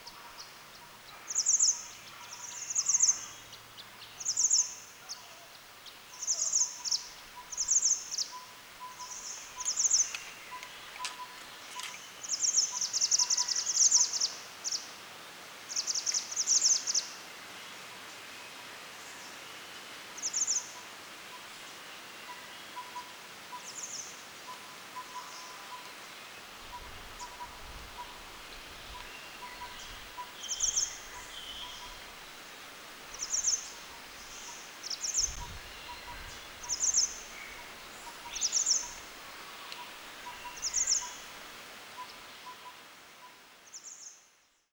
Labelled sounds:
Grey-chinned Minivet (Pericrocotus solaris)
- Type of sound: call